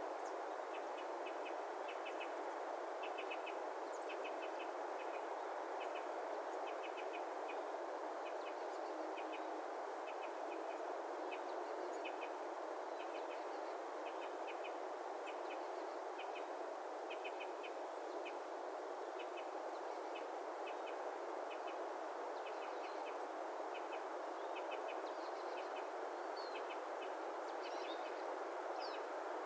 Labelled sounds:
Red Crossbill (Loxia curvirostra)
- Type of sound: call